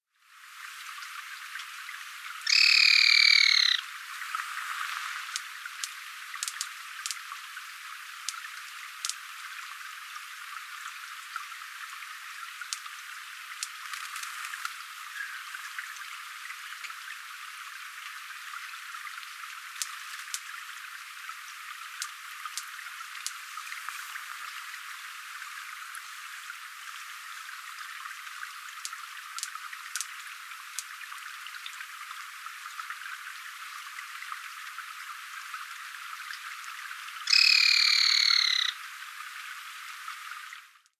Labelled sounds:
Rufous-headed Pygmy Tyrant (Pseudotriccus ruficeps)
- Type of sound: song
- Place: Abra Barra Negro, Amazonas, Peru
- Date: 2008-01-07 09:45
- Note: ID certainty 100%. (Archiv. tape 527 side A track 57 seq. A)